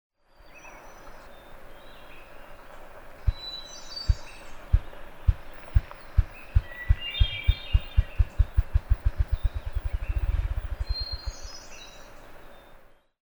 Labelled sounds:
Ruffed Grouse (Bonasa umbellus)
- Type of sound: Drumming Display
- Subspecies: umbellus
- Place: Red Spruce Knob, Pocahontas Co., West Virginia, United States
- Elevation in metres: 1423
- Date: 2010-05-04 6:00